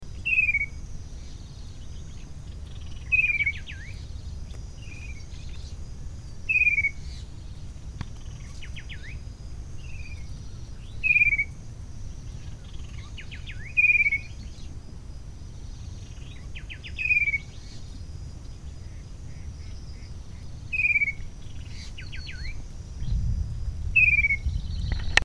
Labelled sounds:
Chestnut-capped Babbler (Timalia pileata)
- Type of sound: song
- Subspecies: bengalensis
- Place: Dibru-Saikhowa NP, Assam, India
- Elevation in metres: 160
- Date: 2012-04-15 08:00
- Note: Calling from high in a large area of elephant grass - bird not seen